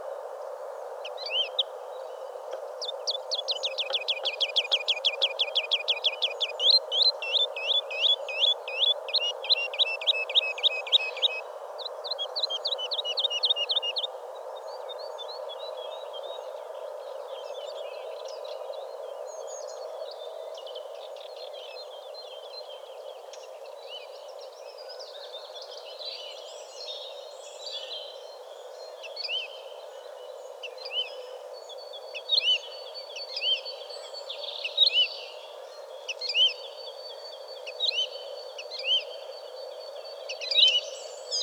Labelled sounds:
Woodlark (Lullula arborea)
- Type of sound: flight call, song
- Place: Caderousse, Vaucluse, Provence-Alpes-Côte d'Azur, France
- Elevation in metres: 30
- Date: 2020-04-06 10:00